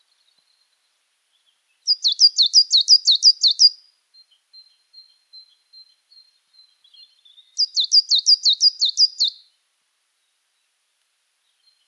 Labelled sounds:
Coal Tit (Periparus ater)